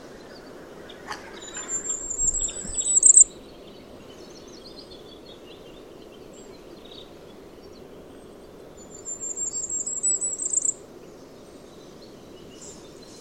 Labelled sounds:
Common Firecrest (Regulus ignicapilla)
- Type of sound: song
- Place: Mellerud Municipality, Västra Götalands län, Sweden
- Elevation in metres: 70
- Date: 2019-05-05 09:30